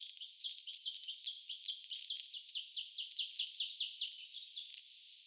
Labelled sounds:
Black-headed Bulbul (Brachypodius melanocephalos)
- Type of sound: call
- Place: SAFE project, Sabah, Borneo, Malaysia
- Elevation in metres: 430
- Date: 2018-03-10 16:44